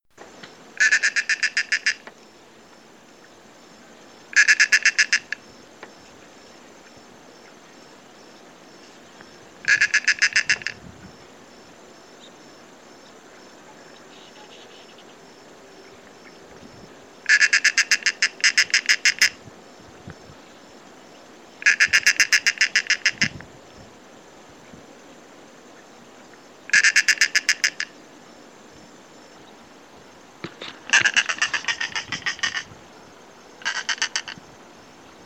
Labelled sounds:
Snail Kite (Rostrhamus sociabilis)
- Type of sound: call
- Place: Duran 5 km east of, Guayas, Ecuador
- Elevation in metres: 30
- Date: 2011-08-18 11:00